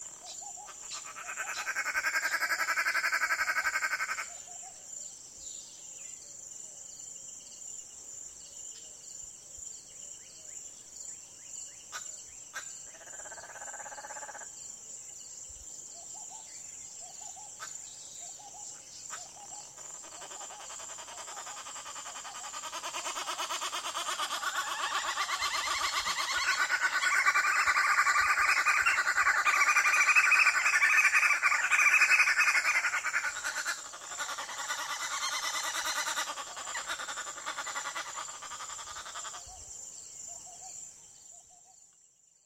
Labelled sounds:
Green Wood Hoopoe (Phoeniculus purpureus)
- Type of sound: call
- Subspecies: guineensis
- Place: Sinématiali, Korhogo, Savanes District, Ivory Coast
- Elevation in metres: 320
- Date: 2017-07-06 07:00